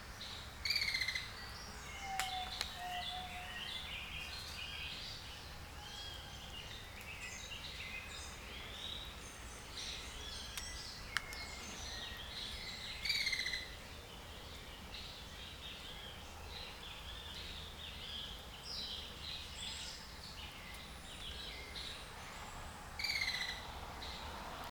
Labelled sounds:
Eye-ringed Tody-Tyrant (Hemitriccus orbitatus)
- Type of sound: song
- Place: Joinville, Santa Catarina, Brazil
- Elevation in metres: 50
- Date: 2016-10-14 06:06